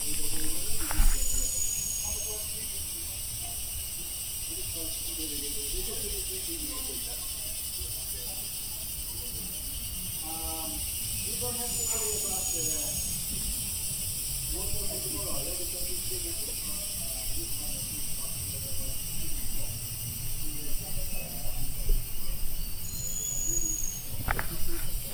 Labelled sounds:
Fruithunter (Chlamydochaera jefferyi)
- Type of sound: approx call
- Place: Mt Kinabalu Nr Park HQ Sabah, Malaysia
- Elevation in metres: 1700
- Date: 2019-03-31 17:00